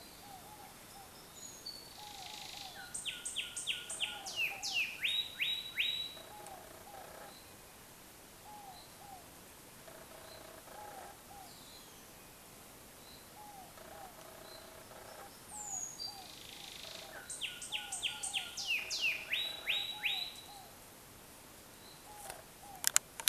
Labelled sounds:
Banded Wren (Thryophilus pleurostictus)
- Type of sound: song